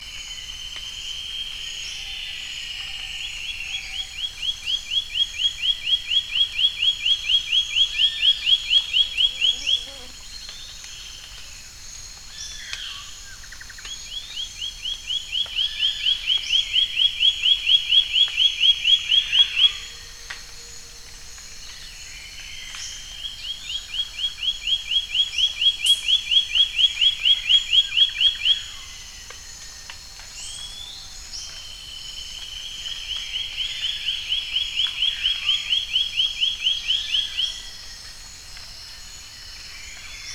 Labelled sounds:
Grey-chested Greenlet (Hylophilus semicinereus)
- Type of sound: song
- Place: Carajás, Salobo area, Pará, Brazil
- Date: 2005-01-12 08:00
- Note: ID certainty 100%. (Archiv. tape 352 side B track 7 seq. A)